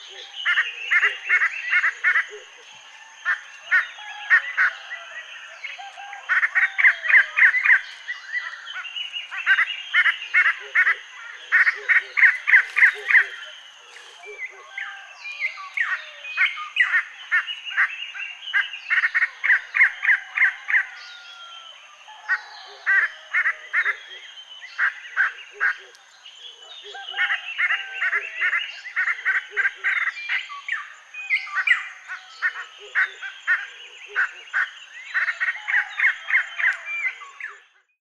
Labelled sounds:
Yellow-bellied Greenbul (Chlorocichla flaviventris)
- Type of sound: dawn song